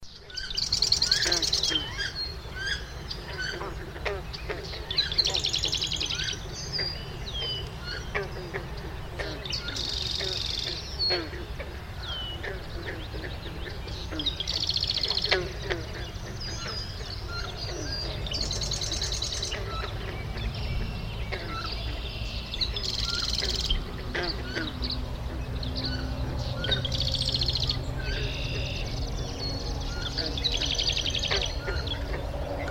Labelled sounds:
Marsh Wren (Cistothorus palustris)
- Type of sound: song
- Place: Bolton, Worcester, Massachusetts, United States
- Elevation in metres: 170
- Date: 2013-06-29 04:45
- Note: Bolton Flats WMA: Common Breeders here but normally far out in the cat tails away from accessible paths